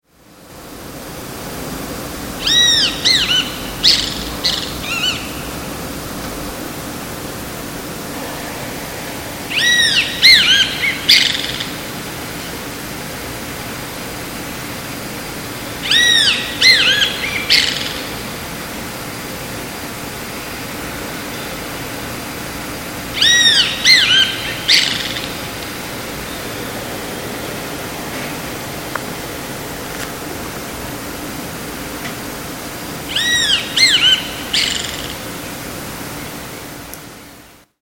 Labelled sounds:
Great Kiskadee (Pitangus sulphuratus)
- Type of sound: call
- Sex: male
- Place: Indianópolis, São Paulo city, São Paulo State, Brazil
- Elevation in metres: 750
- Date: 2013-12-31 05:00
- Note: Unusual voice of this species that produces only sunrise